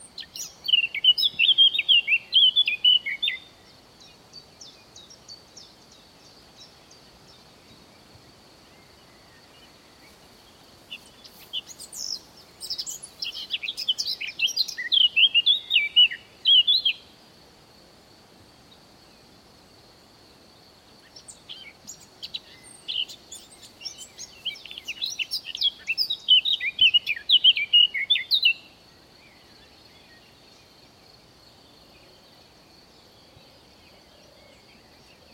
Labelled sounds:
Eurasian Blackcap (Sylvia atricapilla)
- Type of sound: song